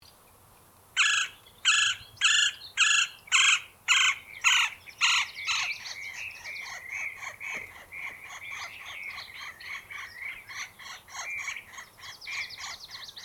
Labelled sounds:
Gila Woodpecker (Melanerpes uropygialis)
- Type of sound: call
- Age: adult, juvenile
- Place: Waterman Creek, Yavapai County, Arizona, United States
- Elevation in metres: 1000
- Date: 2022-05-16 07:30
- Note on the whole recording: About 10m away in desert riparian. Family group of three birds, at least one seemed like a juvenile (seemingly the most vocal one, possibly begging)